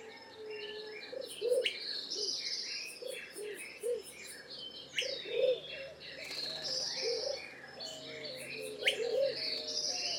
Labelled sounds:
Russet-crowned Motmot (Momotus mexicanus)